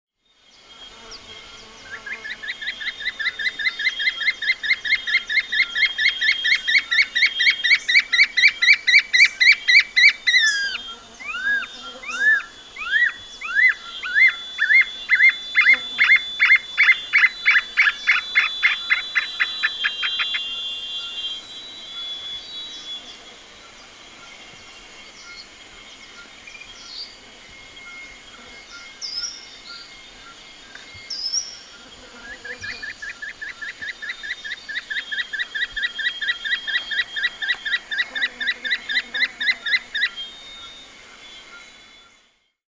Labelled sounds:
Spotted Puffbird (Bucco tamatia)
- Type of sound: song
- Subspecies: hypnaleus
- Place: Cristalino Jungle Lodge, MT, Brazil
- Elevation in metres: 200
- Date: 2011-08-20 8:55
- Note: In response to playback. In dry hilltop forest